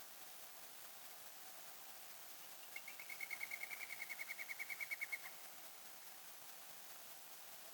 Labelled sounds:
Little Grebe (Tachybaptus ruficollis)
- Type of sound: call
- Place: Tacumshin Lake (East End), County Wexford, Ireland
- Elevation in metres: 0
- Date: 2024-02-26 19:30